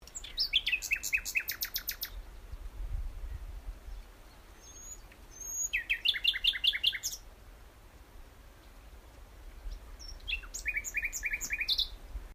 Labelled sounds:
Common Nightingale (Luscinia megarhynchos)
- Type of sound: song
- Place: Saint-Michel-en-Brenne, Indre, Centre-Val de Loire, France
- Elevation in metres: 90
- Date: 2017-04-18 15:00
- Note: Singing from tree/bush foliage in lakeland area, did not show